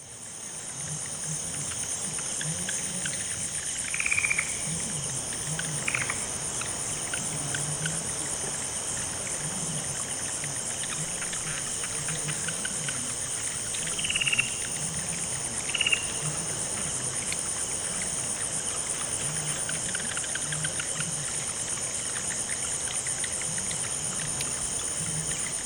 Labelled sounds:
Common Skittering Frog (Euphlyctis cyanophlyctis)
- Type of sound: advertisement call, territorial call
- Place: Odayam, Varkala, Kerala, India
- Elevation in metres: 40
- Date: 2006-02-08 22:00
- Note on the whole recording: Originally part of a soundscape recording I made